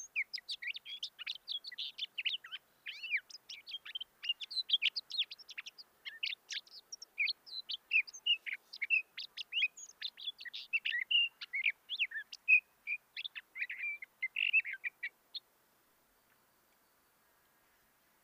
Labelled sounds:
Sage Thrasher (Oreoscoptes montanus)
- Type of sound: song